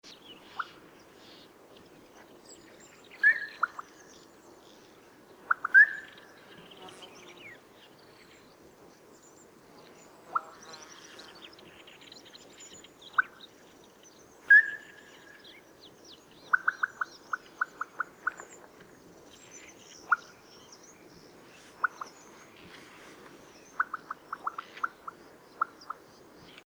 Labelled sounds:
Moustached Turca (Pteroptochos megapodius)
- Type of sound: call
- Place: PN Yerba Loca, Chile
- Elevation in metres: 2100
- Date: 2014-03-09 08:30